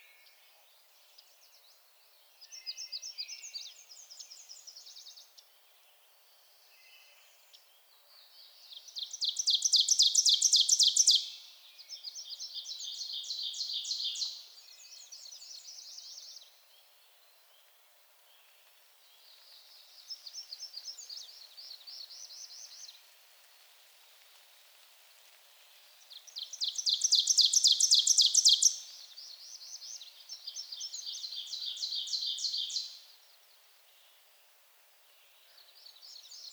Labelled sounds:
Ovenbird (Seiurus aurocapilla)
- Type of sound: song